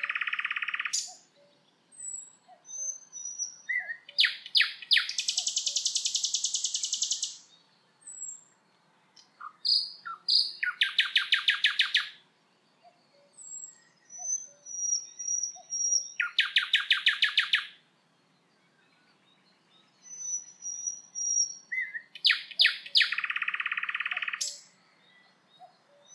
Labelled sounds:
Thrush Nightingale (Luscinia luscinia)
- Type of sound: song